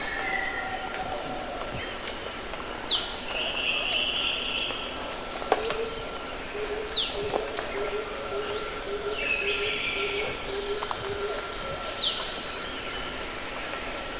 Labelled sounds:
Gilded Barbet (Capito auratus)
- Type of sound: song
- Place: Gareno Lodge, Napo, Ecuador
- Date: 2006-02-17 09:30
- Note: ID certainty 100%. (Archiv. tape 192 side B track 36 seq. A)